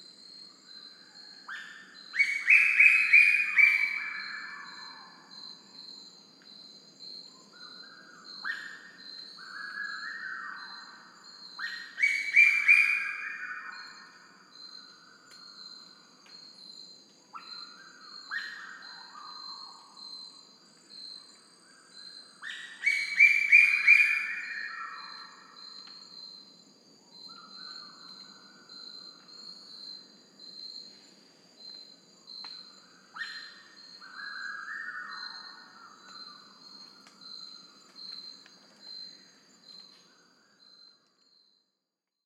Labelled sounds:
Black-billed Koel (Eudynamys melanorhynchus)
- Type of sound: call